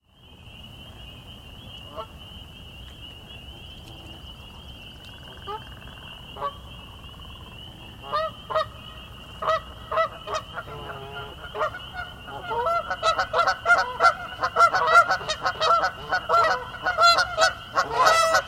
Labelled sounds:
Canada Goose (Branta canadensis)
- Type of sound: call
- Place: L'Île-Bizard, Montreal, Quebec, Canada
- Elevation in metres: 32
- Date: 2013-05-04 00:00
- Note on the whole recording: Flock of geese in front of a boardwalk in a marsh at night (no moon). Recorded with portable Sony IC Recorder (ICD-PX312) Modifications: None